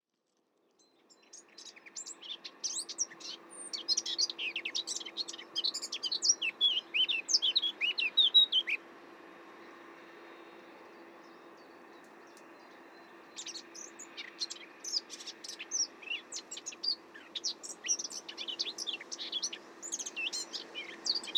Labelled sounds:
Eurasian Blackcap (Sylvia atricapilla)
- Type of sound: song
- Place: Pont-audemer : Esat Papillons Blancs (La Véronne) (near Pont-Audemer), Eure, Normandie, France
- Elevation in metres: 10
- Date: 2024-04-20 13:04